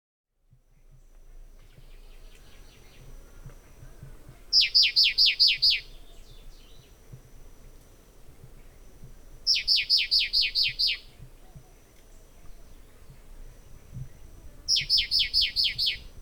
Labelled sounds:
Mangrove Vireo (Vireo pallens)
- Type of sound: call
- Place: Hunucmá, Yucatán, Mexico
- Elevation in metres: 0
- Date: 2017-05-06 08:30
- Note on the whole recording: Recorder Microphone parabolic Stereo Ornitronik and Zoom h4n